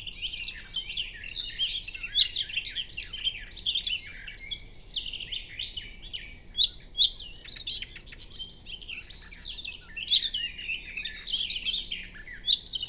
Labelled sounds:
Blyth's Reed Warbler (Acrocephalus dumetorum)
- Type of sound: song